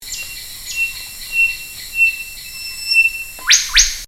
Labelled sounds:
Bismarck Whistler (Pachycephala citreogaster)
- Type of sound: song
- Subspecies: goodsoni
- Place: Manus Island, Admiralty Islands, Bismarck Archipelago, Papua New Guinea
- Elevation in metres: 50
- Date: 2009-03-16 16:19